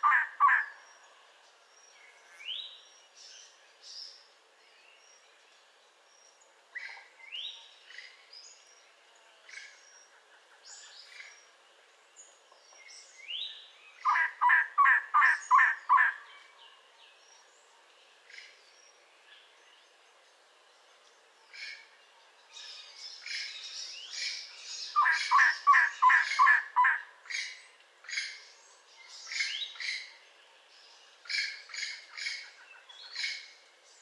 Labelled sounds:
Elegant Trogon (Trogon elegans)
- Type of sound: song